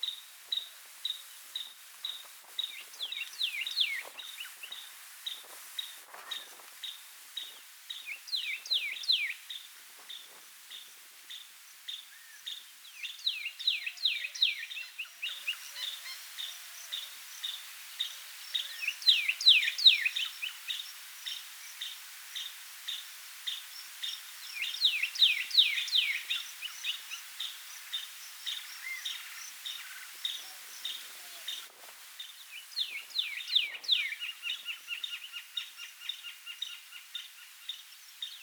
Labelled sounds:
Pyrrhuloxia (Cardinalis sinuatus)
- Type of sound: song